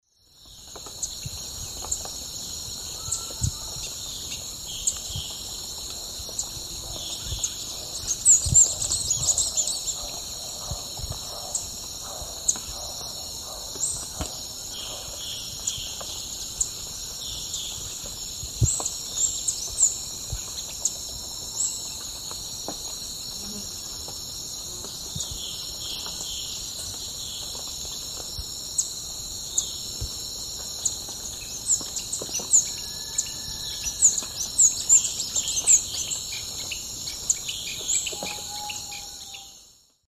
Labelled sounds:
Chestnut-vented Conebill (Conirostrum speciosum)
- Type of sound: call, song
- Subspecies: amazonum
- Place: Napo: El Para, E of Archidona, Ecuador
- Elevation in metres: 750
- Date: 2002-07-24 09:50
- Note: Moore et al. 2013: Bird Sounds of Ecuador DVD Foraging group